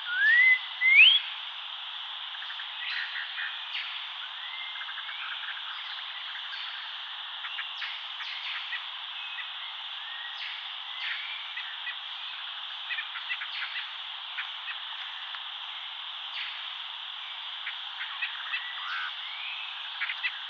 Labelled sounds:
Tanzanian Illadopsis (Illadopsis distans)